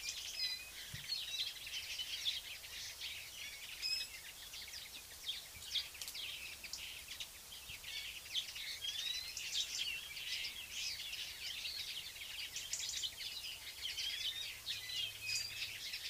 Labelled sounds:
Common Linnet (Linaria cannabina)